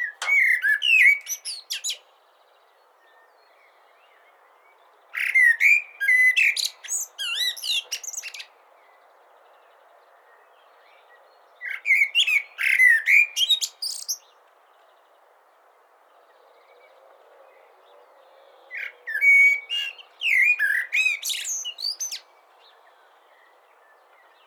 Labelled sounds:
Common Blackbird (Turdus merula)
- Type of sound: song